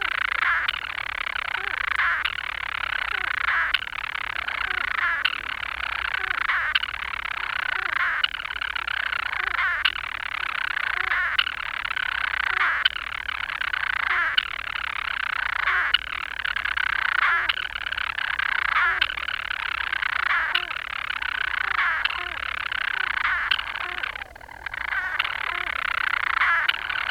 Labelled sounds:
European Storm Petrel (Hydrobates pelagicus)